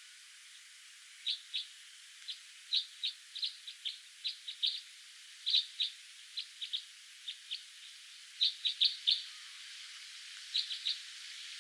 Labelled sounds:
Red Crossbill (Loxia curvirostra)
- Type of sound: call